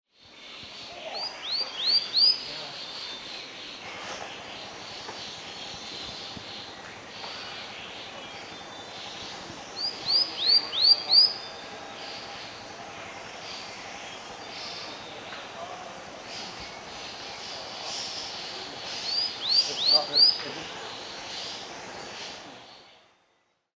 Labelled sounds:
Scarlet Minivet (Pericrocotus speciosus)
- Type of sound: song
- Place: Laifengshan National Forest Park, China
- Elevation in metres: 1750
- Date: 2008-05-26 07:30
- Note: Species certainty: 90%